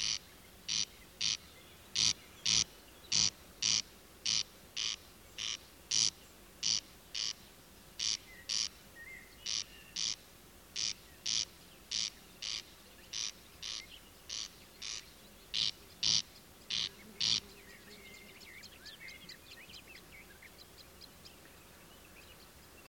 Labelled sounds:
Corn Crake (Crex crex)
- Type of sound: Song